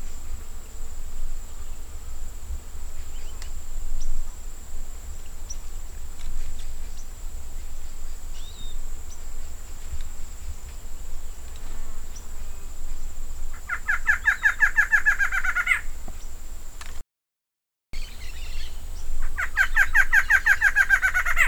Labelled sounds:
Barred Antshrike (Thamnophilus doliatus)
- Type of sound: song